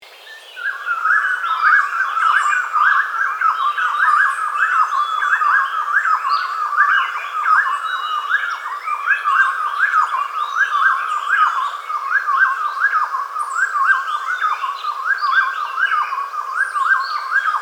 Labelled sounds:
Spotted Wood Quail (Odontophorus guttatus)
- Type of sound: call
- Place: Sendero Los Quetzales, Chiriqui Province, Panama
- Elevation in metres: 2350
- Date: 2009-03-22 07:00